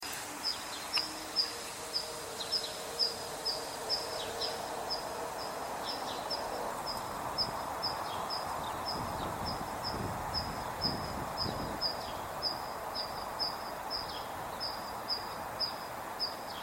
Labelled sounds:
Black Redstart (Phoenicurus ochruros)
- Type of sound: call
- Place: Jardim da Avenida Central, Braga, Portugal
- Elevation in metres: 190
- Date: 2022-05-01 16:15